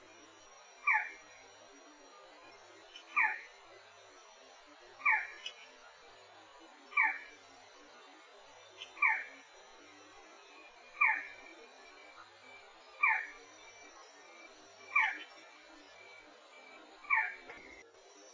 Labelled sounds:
Barred Forest Falcon (Micrastur ruficollis)
- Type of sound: call
- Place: Río Arazayal, Orán, Salta -22.40, -64.25, Argentina
- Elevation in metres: 600
- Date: 1998-07-20 06:00
- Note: Dawn calls of a forest falcon of unknown sex, calling from the forest